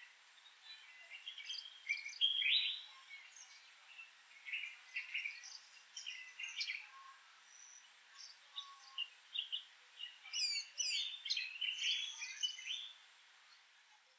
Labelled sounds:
Shikra (Accipiter badius)
- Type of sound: call